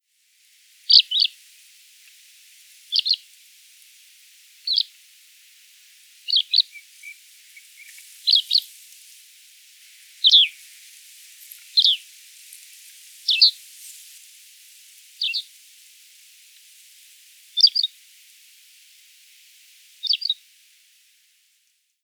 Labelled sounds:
Red-capped Lark (Calandrella cinerea)
- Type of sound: call
- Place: JB Marks Local Municipality, Southern DC, North West, South Africa
- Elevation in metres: 1400
- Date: 2019-08-15 08:30
- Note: Calling from small farm road next to main gravel road. Wind noise reduced